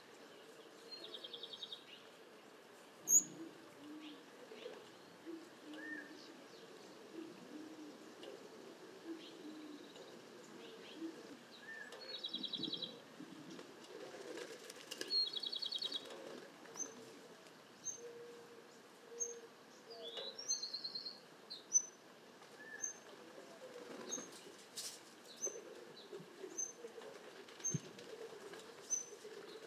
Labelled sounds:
Band-tailed Pigeon (Patagioenas fasciata)